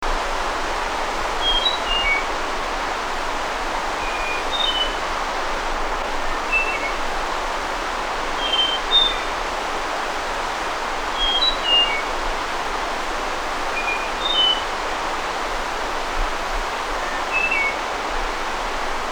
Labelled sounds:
Speckled Nightingale-Thrush (Catharus maculatus)
- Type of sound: song
- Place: Tinalandia, Pichincha, Ecuador
- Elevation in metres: 750
- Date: 1990-05-27 10:00